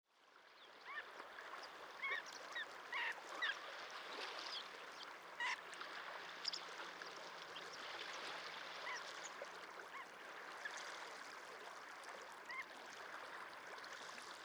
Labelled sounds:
Bar-tailed Godwit (Limosa lapponica)
- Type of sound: call
- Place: Nordviken Brevik, Västra Götalands län, Sweden
- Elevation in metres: 90
- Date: 2017-08-03 07:56
- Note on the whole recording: Call of feeding birds